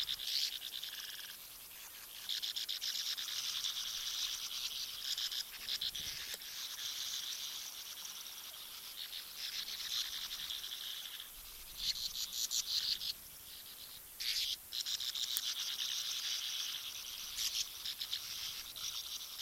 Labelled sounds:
Sand Martin (Riparia riparia)